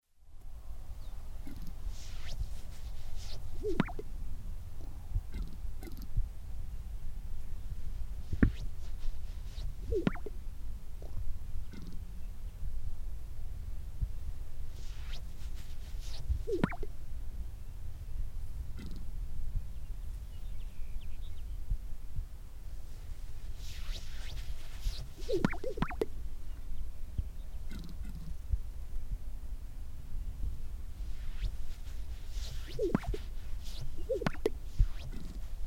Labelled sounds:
Sage Grouse (Centrocercus urophasianus)
- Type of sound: lekking
- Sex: male
- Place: Parowan Gap, Iron County, Utah, United States
- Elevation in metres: 1700
- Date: 2021-03-22 8:19
- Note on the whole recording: 3 males at lek